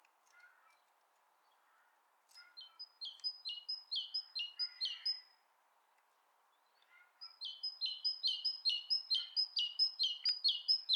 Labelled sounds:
Great Tit (Parus major)
- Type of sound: song
- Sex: male
- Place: Gurranabraher, Cork City, County Cork, Ireland
- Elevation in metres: 70
- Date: 2021-01-25 13:28
- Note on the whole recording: Crystallised song from a male Great Tit on territory. Some noise reduction applied, and high pass filter below 2kHz